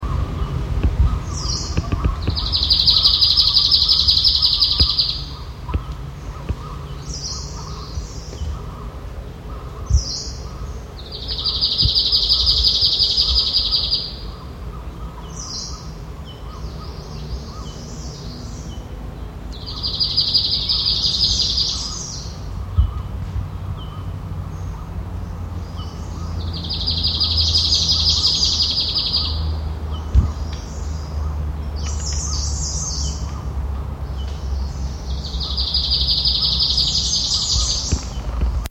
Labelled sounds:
Hume's Treecreeper (Certhia manipurensis)
- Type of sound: song
- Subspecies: shanensis
- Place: Tambon Ban Luang, Amphoe Chom Thong, Chang Wat Chiang Mai, Thailand
- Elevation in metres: 2600
- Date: 1994-12-28 10:00